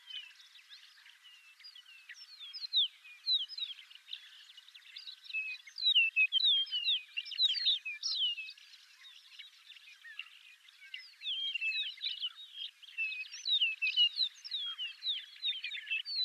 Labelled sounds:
Western Meadowlark (Sturnella neglecta)